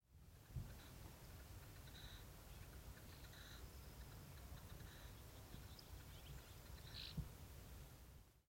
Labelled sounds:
Red-legged Partridge (Alectoris rufa)
- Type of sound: call
- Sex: male
- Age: adult
- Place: Alter do Chão (near Cabeço de Vide), Alter do Chão, Portalegre, Portugal
- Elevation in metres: 240
- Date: 2021-04-17 08:00